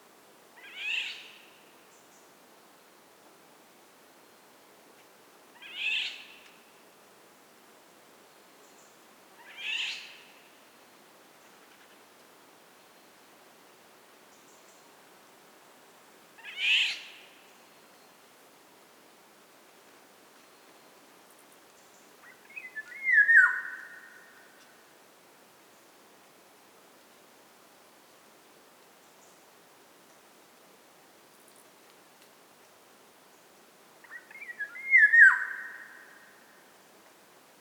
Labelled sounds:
Eurasian Golden Oriole (Oriolus oriolus)